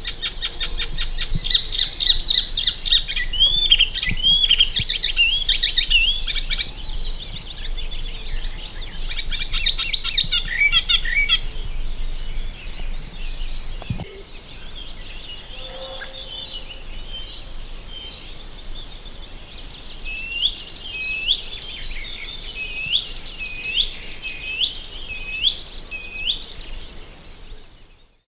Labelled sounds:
Icterine Warbler (Hippolais icterina)
- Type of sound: song